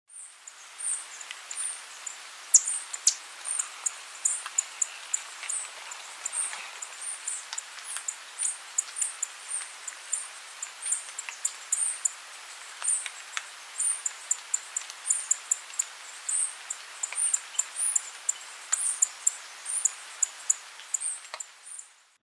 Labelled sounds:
Golden-naped Tanager (Chalcothraupis ruficervix)
- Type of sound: alarm call, call, alarm calls, adults, begging (?) calls, juvenile(s)
- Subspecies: leucotis
- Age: adult, juvenile
- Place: Pichincha: Tandayapa ridge 3 km SSW Tandayapa, Ecuador
- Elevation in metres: 2250